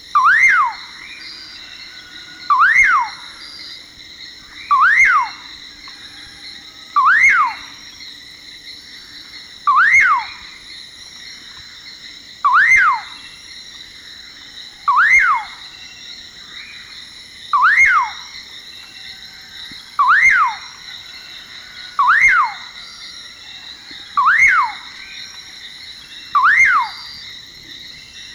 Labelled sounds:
Pauraque (Nyctidromus albicollis)
- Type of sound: song